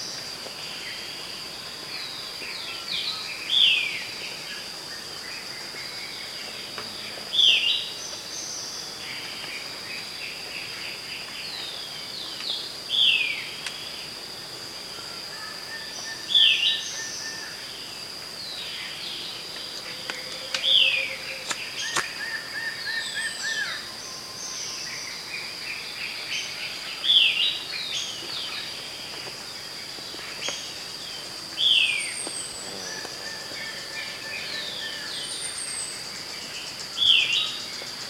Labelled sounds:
Euler's Flycatcher (Lathrotriccus euleri)
- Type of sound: dawn song